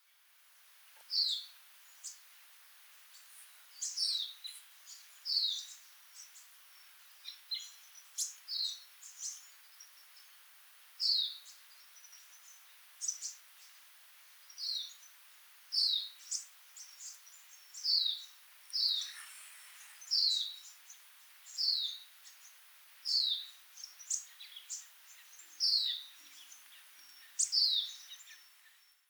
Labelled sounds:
Chestnut-flanked White-eye (Zosterops erythropleurus)
- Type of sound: call
- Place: Phou Sam Soum, Xiangkhouang Province, Laos
- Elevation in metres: 2400
- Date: 2021-01-19 11:00
- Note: Calling while perched in a tree